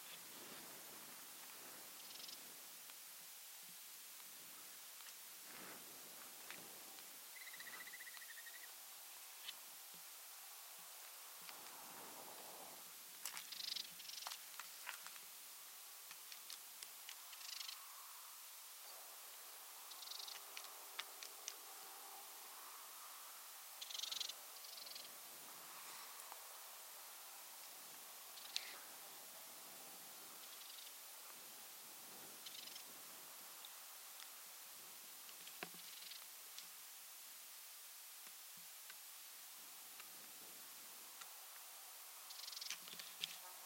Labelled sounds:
Desert Whitethroat (Curruca minula)
- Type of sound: call